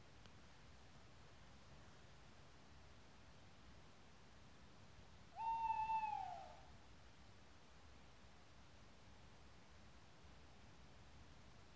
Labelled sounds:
Tawny Owl (Strix aluco)
- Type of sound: song